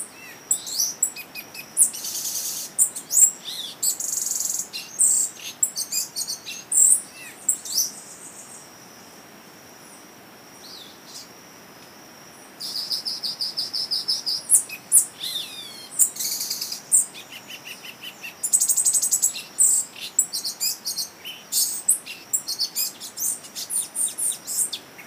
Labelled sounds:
Violaceous Euphonia (Euphonia violacea)
- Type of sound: song